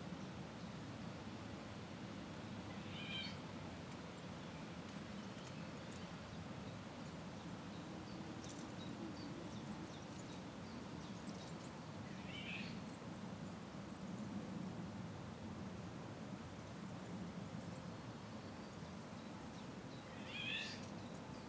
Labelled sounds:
Eurasian Golden Oriole (Oriolus oriolus)
- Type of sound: call